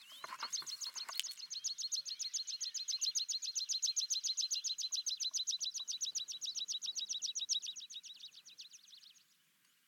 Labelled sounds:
Water Pipit (Anthus spinoletta)
- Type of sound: song
- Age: adult
- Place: Śnieżnik (mountain peak), Kłodzko County, Lower Silesian Voivodeship, Poland
- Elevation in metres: 1400
- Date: 2023-06-05 06:40
- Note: alpine zone, flight song, such as XC839848